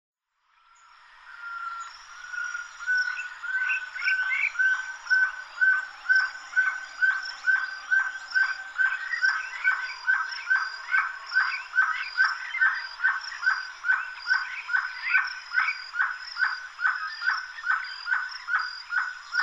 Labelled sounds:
Two-banded Puffbird (Hypnelus bicinctus)
- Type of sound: song
- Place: Villa Lola area, Bolivar, Venezuela
- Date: 2003-08-08 05:30
- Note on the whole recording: ID certainty 100%. (Archiv. tape 177 side A track 26 seq. A)